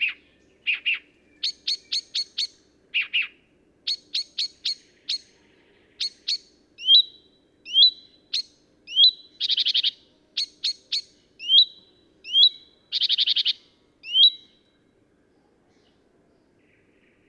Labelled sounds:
Blyth's Reed Warbler (Acrocephalus dumetorum)
- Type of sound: song